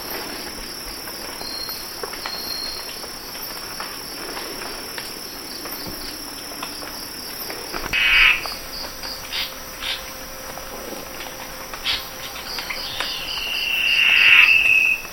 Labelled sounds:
Shining Flycatcher (Myiagra alecto)
- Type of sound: call